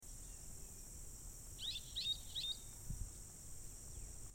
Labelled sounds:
Scimitar-billed Woodcreeper (Drymornis bridgesii)
- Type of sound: song
- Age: adult
- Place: Reserva Santa Isabel Gualeguaychú Department, Entre Rios, Argentina
- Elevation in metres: 10
- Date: 2020-03-11 09:30